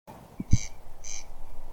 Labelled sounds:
Corn Crake (Crex crex)
- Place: Upplands-Bro Municipality, Stockholms län, Sweden
- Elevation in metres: 20
- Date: 2021-05-22 21:16